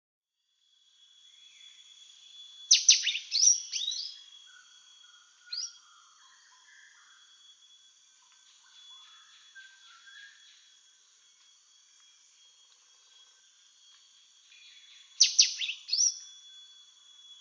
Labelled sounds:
Purple-naped Sunbird (Kurochkinegramma hypogrammicum)